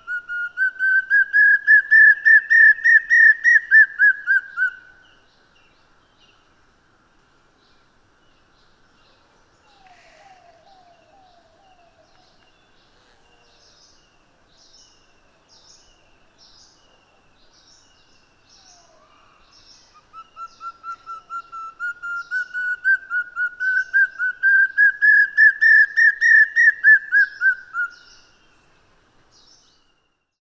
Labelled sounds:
Common Hawk-Cuckoo (Hierococcyx varius)
- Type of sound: song